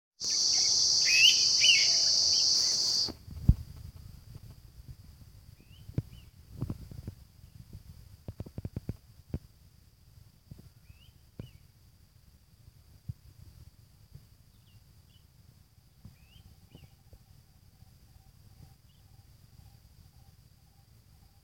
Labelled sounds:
Indian Pitta (Pitta brachyura)
- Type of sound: call
- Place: Rasoolpur Iduria, Lucknow, Uttar Pradesh, India
- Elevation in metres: 130
- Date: 2015-06-23 07:00
- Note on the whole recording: This is the first sighting of Indian pitta from Lucknow district. The recording was done with the mobile phone held in the same hand as the camera holding hand (left hand) while taking photographs and so the camera sounds can be heard